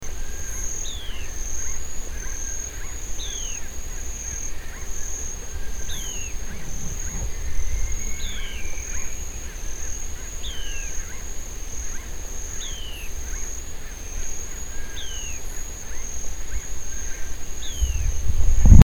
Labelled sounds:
Euler's Flycatcher (Lathrotriccus euleri)
- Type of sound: song
- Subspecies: euleri
- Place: Forestal Belga (Cruce Caballero), San Pedro, Misiones, Argentina
- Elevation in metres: 420
- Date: 2019-10-11 10:00